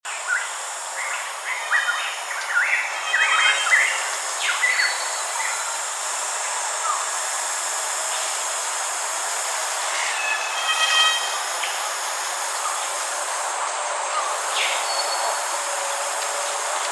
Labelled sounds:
Spangled Drongo (Dicrurus bracteatus)
- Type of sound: song
- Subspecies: carbonarius
- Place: Papau Barat, nr Lake Sentani, Jayapura, Indonesia
- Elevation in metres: 160
- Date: 2013-07-19 09:02